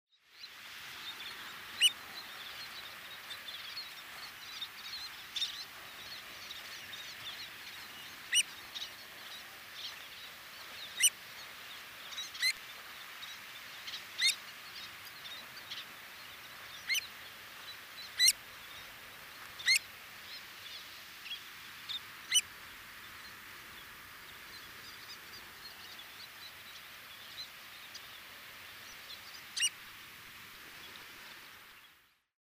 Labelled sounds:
American Oystercatcher (Haematopus palliatus)
- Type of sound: call
- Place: Cape Lookout, Carteret County, North Carolina, United States
- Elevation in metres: 0
- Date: 2015-07-07 10:40